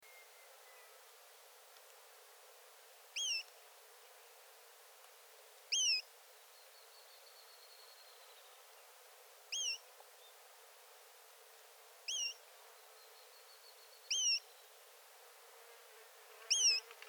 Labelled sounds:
Itatiaia Spinetail (Asthenes moreirae)
- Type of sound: call
- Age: juvenile
- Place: Parna Caparaó, Alto Caparaó, Minas Gerais, Brazil
- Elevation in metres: 2550
- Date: 2012-10-06 10:00
- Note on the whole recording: Spontaneus call. Juvenile. Next to Pedra das Duas Irmãs